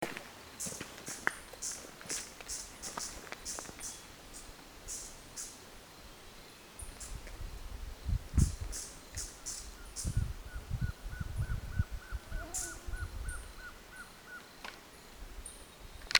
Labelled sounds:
Green-breasted Mountaingem (Lampornis sybillae)
- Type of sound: call
- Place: Parque Nacional La Muralla, Olancho, Honduras
- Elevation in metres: 900
- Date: 2017-08-18 09:00